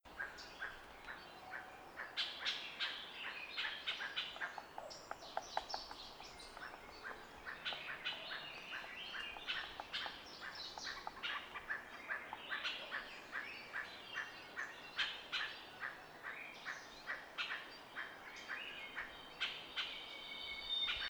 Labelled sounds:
Emerald Toucanet (Aulacorhynchus prasinus)
- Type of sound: call
- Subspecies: virescens
- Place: El Astillero, Reserva Comunal, San Bartolomé Milpas Altas, Sacatepequez, Guatemala
- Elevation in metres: 2300
- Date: 2013-04-19 08:30